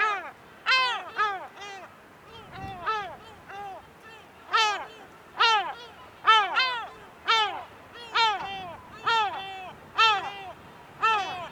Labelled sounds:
Yellow-legged Gull (Larus michahellis)